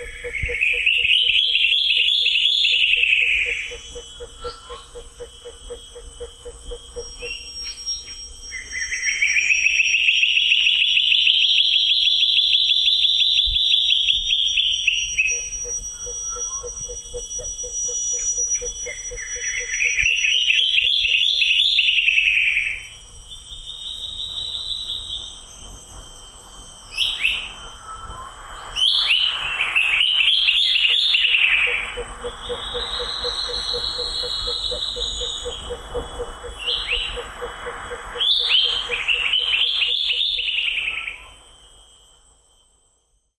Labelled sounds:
Malaysian Hawk-Cuckoo (Hierococcyx fugax)
- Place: Johor, Panti Forest Reserve, Malaysia
- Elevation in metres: 50
- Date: 2012-03-03